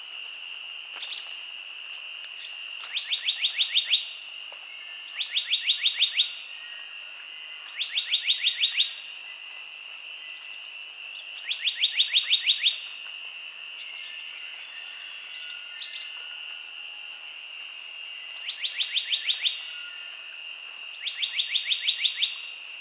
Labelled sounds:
Black-naped Monarch (Hypothymis azurea)
- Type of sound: song